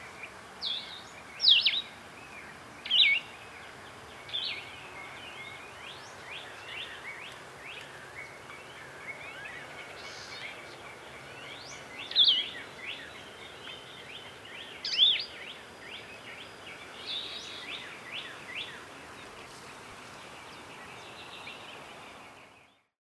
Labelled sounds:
Blue-headed Vireo (Vireo solitarius)